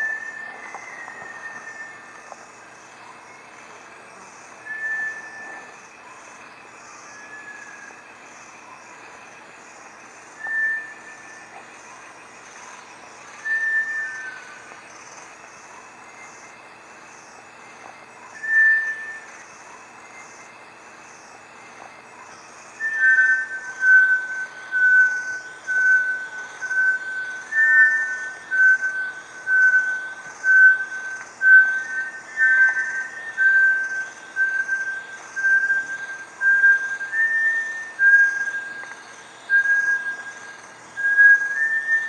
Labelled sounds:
Bartlett's Tinamou (Crypturellus bartletti)